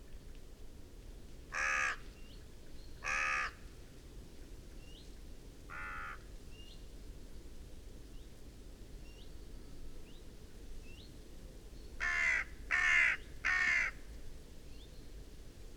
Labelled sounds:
Carrion Crow (Corvus corone)
- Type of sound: call